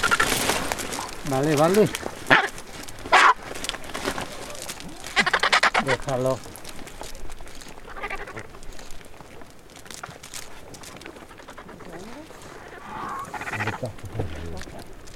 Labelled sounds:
Griffon Vulture (Gyps fulvus)
- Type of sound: call